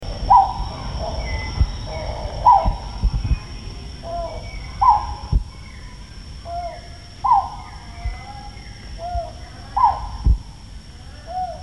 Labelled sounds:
Luzon Hawk-Owl (Ninox philippensis)
- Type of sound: call, song
- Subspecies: centralis
- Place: Rajah Sikatuna NP, Bohol, Philippines
- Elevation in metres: 380
- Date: 1998-02-25 18:30